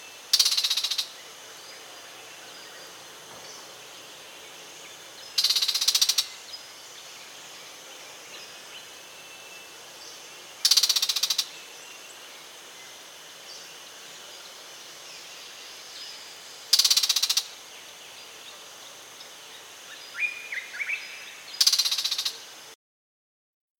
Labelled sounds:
Mackinnon's Shrike (Lanius mackinnoni)
- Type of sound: alarm call
- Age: adult
- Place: Rondo Retreat (Lower garden), Kakamega Forest, Kenya
- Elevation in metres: 1600
- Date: 2022-01-26 07:00
- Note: High pass filter and amplified. Garden in Kakamega forest. Bird on low bush